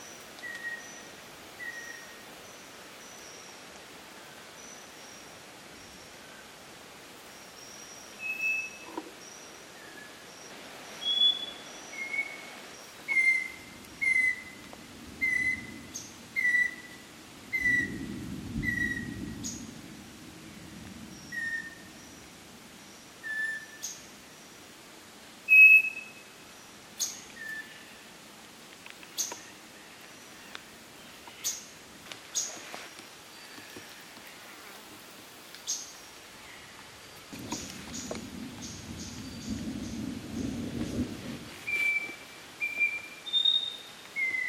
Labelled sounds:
Southern Nightingale-Wren (Microcerculus marginatus)
- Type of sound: song